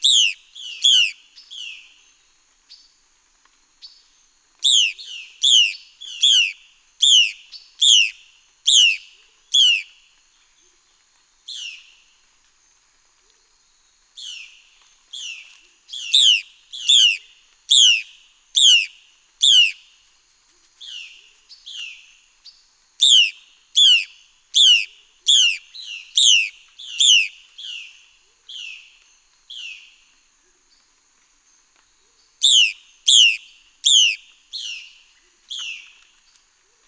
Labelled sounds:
Violaceous Jay (Cyanocorax violaceus)
- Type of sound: call